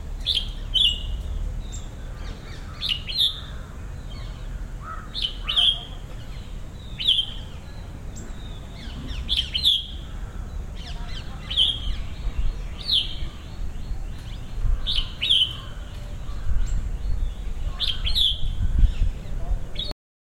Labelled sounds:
Red-whiskered Bulbul (Pycnonotus jocosus)
- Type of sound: call